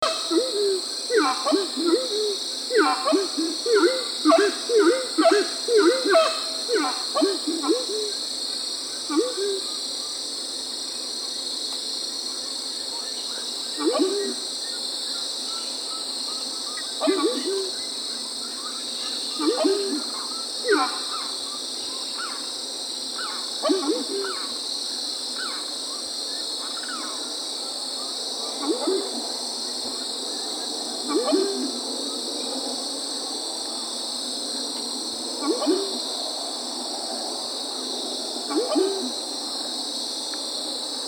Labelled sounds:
Horned Screamer (Anhima cornuta)
- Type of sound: call, song
- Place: Três Lagoas, Três Lagoas, Mato Grosso do Sul, Brazil
- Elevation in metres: 320
- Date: 2019-07-25 05:30
- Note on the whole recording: FCF 2674